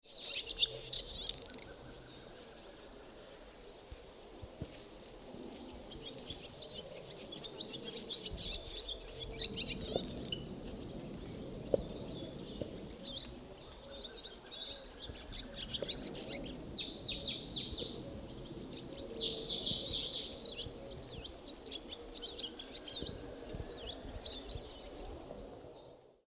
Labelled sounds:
Barn Swallow (Hirundo rustica)
- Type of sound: flight call, song
- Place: Montividiu, Goiás, Brazil
- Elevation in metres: 850
- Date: 2015-01-27 08:30